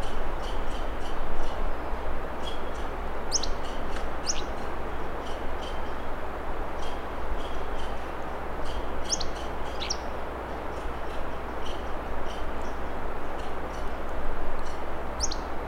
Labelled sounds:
Hammond's Flycatcher (Empidonax hammondii)
- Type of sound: song